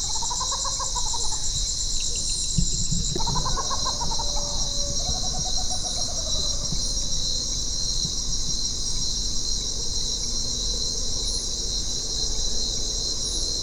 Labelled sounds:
Pacific Screech Owl (Megascops cooperi)
- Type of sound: song